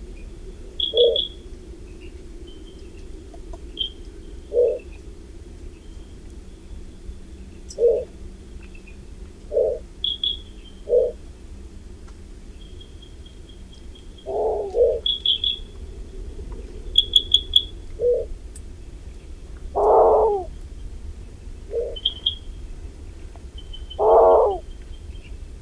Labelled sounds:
Rufous-banded Owl (Strix albitarsis)
- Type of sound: call